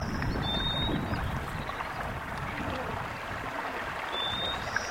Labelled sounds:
Wallcreeper (Tichodroma muraria)
- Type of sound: call, flight call
- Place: Bayandalai, Ömnögovi, Mongolia
- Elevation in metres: 2100
- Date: 2017-05-22 09:00